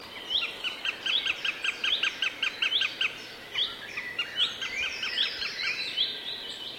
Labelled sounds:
Northern Goshawk (Accipiter gentilis)
- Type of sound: call
- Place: Winterswijk Ratum, Winterswijk, Gelderland, Netherlands
- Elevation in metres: 60
- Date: 2017-04-18 08:00